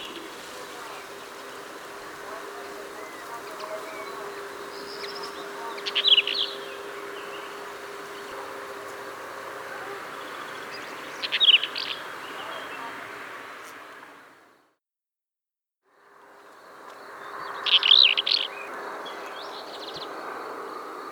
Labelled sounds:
Eastern Black-eared Wheatear (Oenanthe melanoleuca)